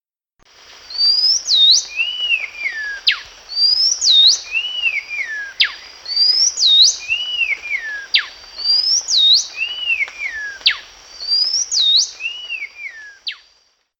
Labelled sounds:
Coraya Wren (Pheugopedius coraya)
- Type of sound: song
- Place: BDFFP, Amazonas state, Brazil
- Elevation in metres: 110